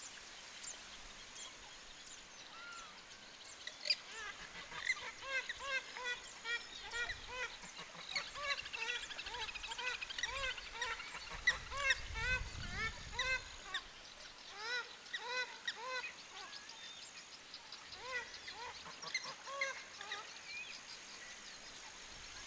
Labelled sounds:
Western Swamphen (Porphyrio porphyrio)
- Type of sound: call
- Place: Marjal dels Moros (Sagunt), Valencia, Comunidad Valenciana, Spain
- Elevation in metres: 0
- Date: 2020-06-11 11:05
- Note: 2 calamones interactuando. Grabado en una zona inundada con isletas de carrizal y Tamarix